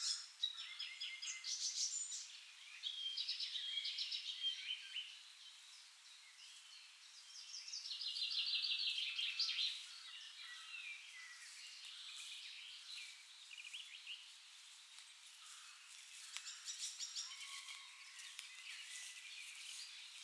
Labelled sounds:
Icterine Warbler (Hippolais icterina)
- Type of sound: song